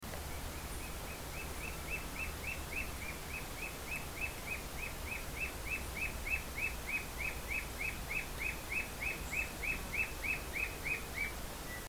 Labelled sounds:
Rusty-breasted Nunlet (Nonnula rubecula)
- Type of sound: song
- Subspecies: rubecula
- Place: Nova Veneza, Santa Catarina, Brazil
- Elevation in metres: 170
- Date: 2013-06-29 10:00